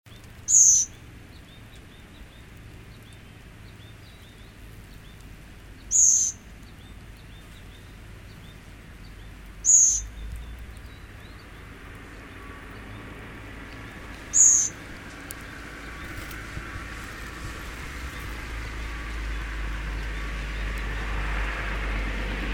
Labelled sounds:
Song Sparrow (Melospiza melodia)
- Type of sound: call
- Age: nestling
- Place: Pedder Bay, Metchosin, Vancouver Island, BC, Canada
- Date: 2012-07-25 11:52